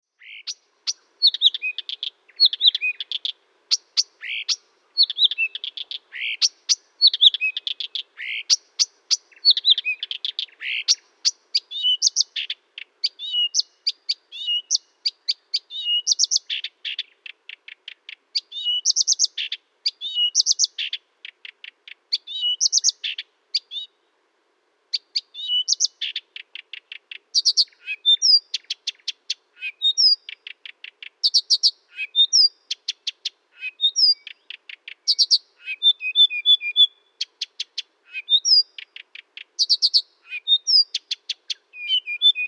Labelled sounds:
Blyth's Reed Warbler (Acrocephalus dumetorum)
- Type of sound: song
- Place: Bolum, Hornborgasjön, Västra Götalands län, Sweden
- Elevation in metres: 170
- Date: 2018-06-04 02:24